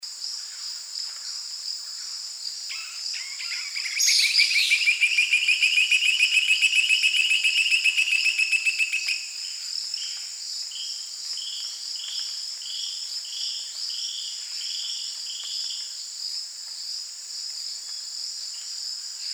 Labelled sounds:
Point-tailed Palmcreeper (Berlepschia rikeri)
- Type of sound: song
- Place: Reserva Amazonica Lodge, Madre de Dios, Peru
- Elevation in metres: 200
- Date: 2013-12-04 09:30
- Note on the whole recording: Response to playback by a pair perched about 5-7m up in a Mauritia palm swamp. The space between the second and third songs has been shortened (removed an announcement)